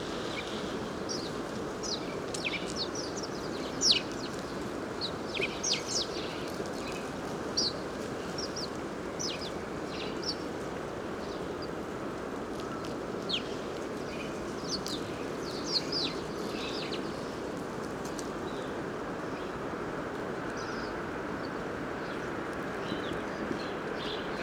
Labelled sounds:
House Sparrow (Passer domesticus)